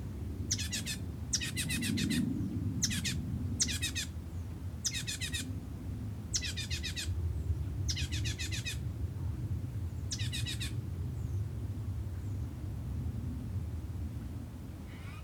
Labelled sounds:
Oak Titmouse (Baeolophus inornatus)
- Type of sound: song